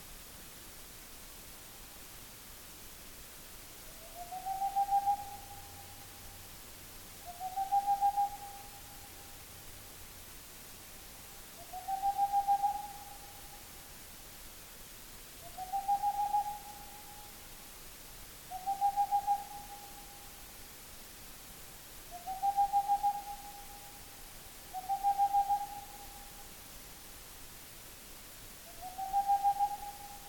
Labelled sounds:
Boreal Owl (Aegolius funereus)
- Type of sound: song